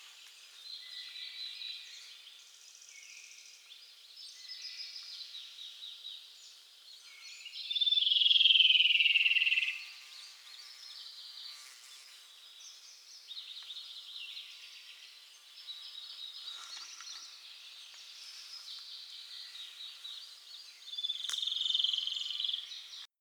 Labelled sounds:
Rufous-tailed Robin (Larvivora sibilans)
- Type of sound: song